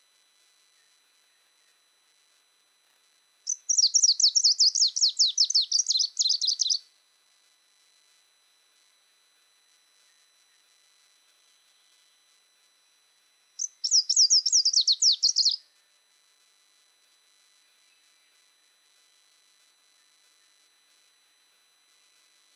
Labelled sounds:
Greenish Warbler (Phylloscopus trochiloides)
- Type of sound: song